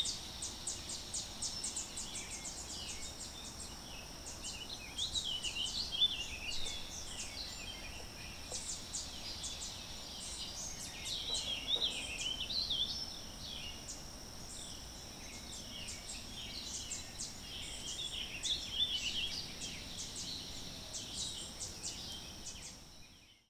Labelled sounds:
American Yellow Warbler (Setophaga aestiva)
- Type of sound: begging call